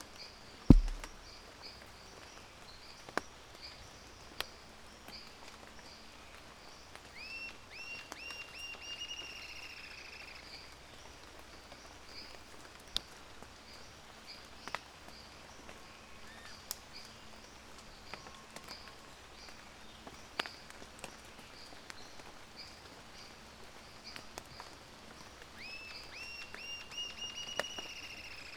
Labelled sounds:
Bluish-fronted Jacamar (Galbula cyanescens)
- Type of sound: song